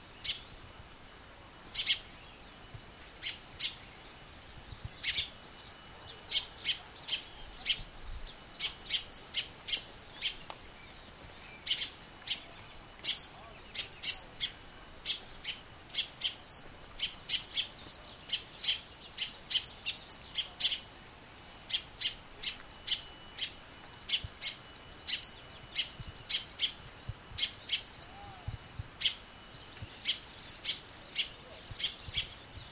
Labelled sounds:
Flame-rumped Tanager (Ramphocelus flammigerus)